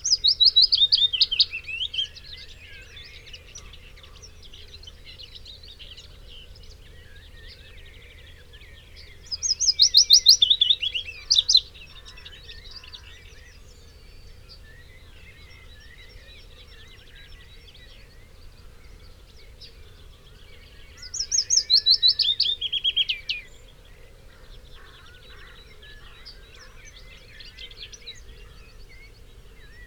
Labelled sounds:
Willow Warbler (Phylloscopus trochilus)
- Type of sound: song